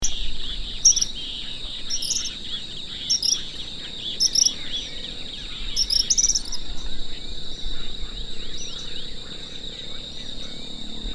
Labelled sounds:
Tropical Kingbird (Tyrannus melancholicus)
- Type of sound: call
- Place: Reserva Ecológica de Guapi Açu (REGUA), RJ, Brazil
- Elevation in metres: 30
- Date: 2014-09-10 07:05
- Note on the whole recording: Chattery calls at dawn among birds near main wetlands pond